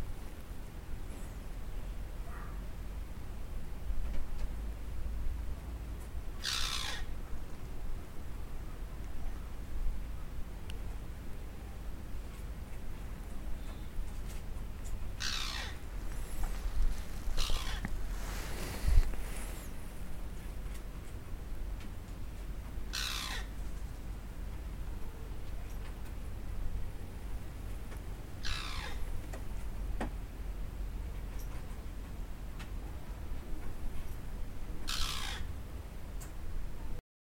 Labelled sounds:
Great Barbet (Psilopogon virens)
- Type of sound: call